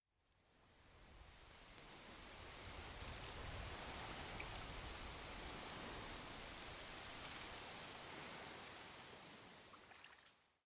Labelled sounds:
Common Kingfisher (Alcedo atthis)
- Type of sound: flight call
- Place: Sentina Natural Regional Reserve, San Benedetto del Tronto, AP, Italy
- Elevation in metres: 0
- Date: 2017-09-22 14:00